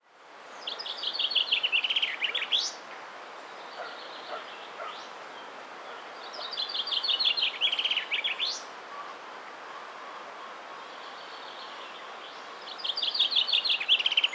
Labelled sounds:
Common Chaffinch (Fringilla coelebs)
- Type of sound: song
- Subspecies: maderensis
- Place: Madeira, Madeira, Portugal
- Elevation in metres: 850
- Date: 2016-05-02 10:05